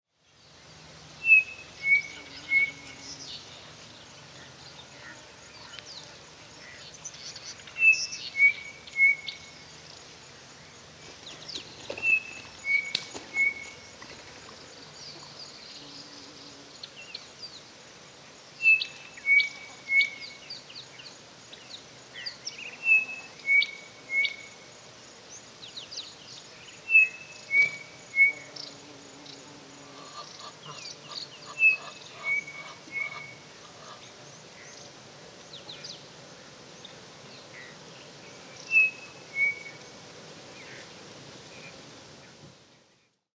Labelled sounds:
Chinspot Batis (Batis molitor)
- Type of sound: song
- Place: Manyeleti Game Reserve, South Africa
- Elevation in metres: 360
- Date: 2023-08-30 08:30